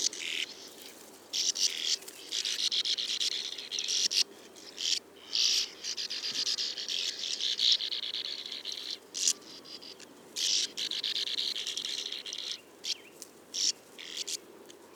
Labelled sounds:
Sand Martin (Riparia riparia)
- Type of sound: call